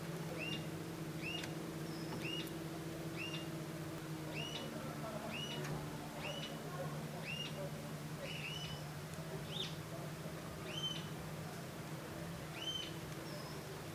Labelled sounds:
Rufous-tailed Jacamar (Galbula ruficauda)
- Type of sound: call
- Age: adult
- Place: Condomínio Mansões do Araguaia - Nova Crixás, Goiás, Brazil
- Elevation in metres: 240
- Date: 2023-10-13 11:00
- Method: in the hand